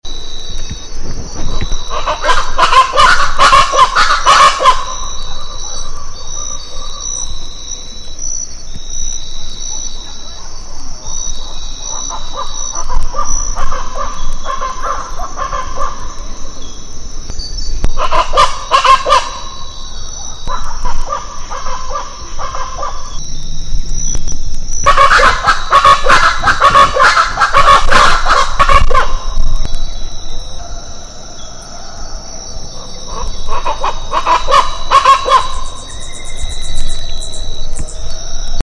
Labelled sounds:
Little Chachalaca (Ortalis motmot)
- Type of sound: song
- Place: Presidente Figueiredo, Amazonas, Brazil
- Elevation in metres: 50
- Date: 2010-07-21 05:30